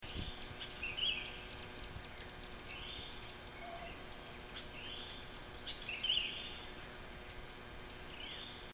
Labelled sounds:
Small Minivet (Pericrocotus cinnamomeus)
- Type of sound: flight call
- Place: Sorng Rokavorn Community Forest, Oddar Meanchey Province, Cambodia
- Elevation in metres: 60
- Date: 2010-11-23 10:00